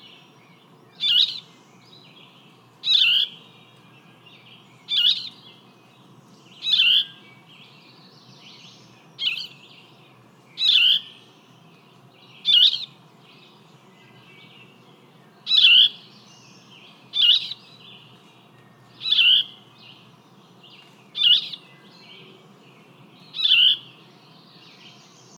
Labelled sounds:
Yellow-throated Vireo (Vireo flavifrons)
- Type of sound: song